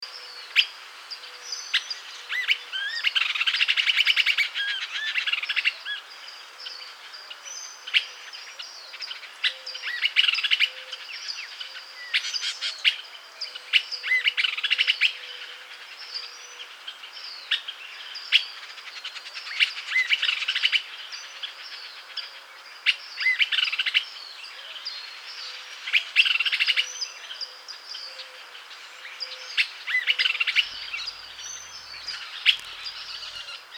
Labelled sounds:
Western Kingbird (Tyrannus verticalis)
- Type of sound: call, song
- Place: San Luis Reservoir SRA--Basalt Campground, Merced County, California, United States
- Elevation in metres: 190
- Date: 2015-05-19 06:15